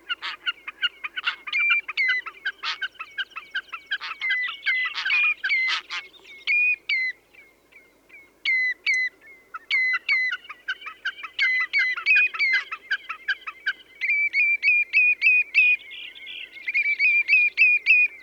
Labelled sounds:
Common Redshank (Tringa totanus)